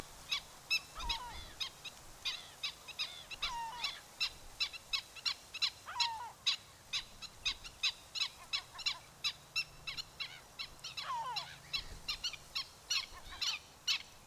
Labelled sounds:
Black-winged Stilt (Himantopus himantopus)
- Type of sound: alarm call, call
- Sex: female, male
- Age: adult
- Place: Arrondissement de la Rochelle (near Ars-en-Ré), Charente-Maritime, Nouvelle-Aquitaine, France
- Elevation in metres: 0
- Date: 2023-06-14 12:00
- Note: Call of a couple on ground and in flight near the nest